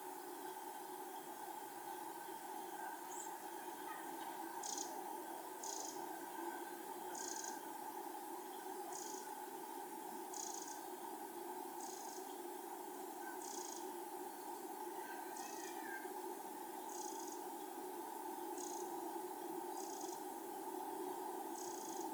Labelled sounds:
Eurasian Wren (Troglodytes troglodytes)
- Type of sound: alarm call
- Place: Bobingen / Schwettinger -in Bayern, Germany
- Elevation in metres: 516
- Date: 2021-12-27